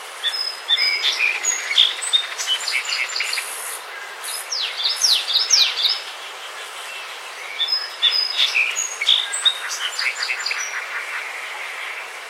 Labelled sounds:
Song Sparrow (Melospiza melodia)
- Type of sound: song
- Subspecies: fallax
- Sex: male
- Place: Mineral Wash, Bill Williams River National Wildlife Refuge, La Paz County, Arizona, United States
- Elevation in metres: 170
- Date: 2015-07-13 05:00
- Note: Song Sparrow clip taken from longer Common Yellowthroat recording: XC283690. Amplification, low and high pass filters used in Audacity